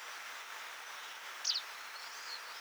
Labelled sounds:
Tawny Pipit (Anthus campestris)
- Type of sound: flight call
- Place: Plaça Vila VNG - Catalunya, Spain
- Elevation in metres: 20
- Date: 2023-04-22 07:40
- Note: DayMic in the Catalan Coast